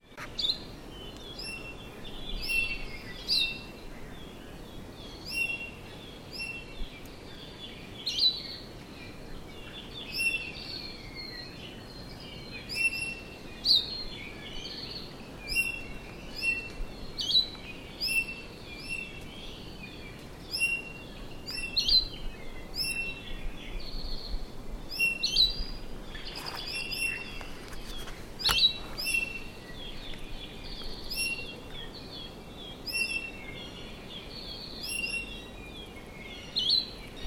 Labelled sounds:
Hawaii Akepa (Loxops coccineus)
- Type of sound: call
- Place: plr55, Kipuka Ahiu, Powerline Road, Hawaii County, Hawaii, United States
- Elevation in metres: 1800
- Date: 2010-12-16 12:37